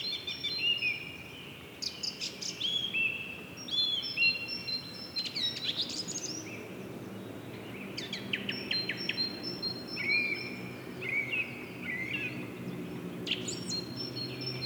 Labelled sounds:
Song Thrush (Turdus philomelos)
- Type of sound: song